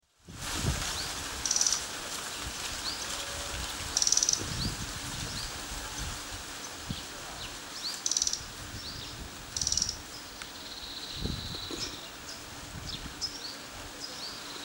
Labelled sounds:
Red-breasted Flycatcher (Ficedula parva)
- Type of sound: call
- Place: Sinhagad Valley, Pune, Maharashtra, India
- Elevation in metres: 1200